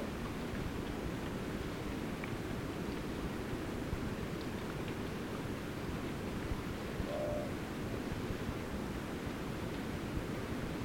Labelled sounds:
Rufous-banded Owl (Strix albitarsis)
- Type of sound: single hoots